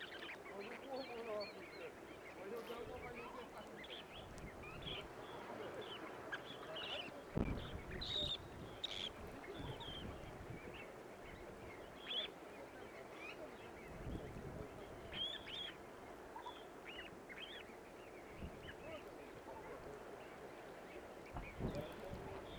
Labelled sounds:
Dunlin (Calidris alpina)